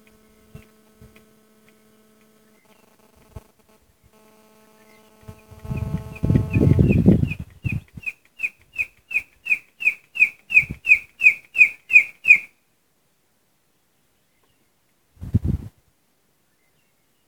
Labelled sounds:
Red-crested Korhaan (Lophotis ruficrista)
- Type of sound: call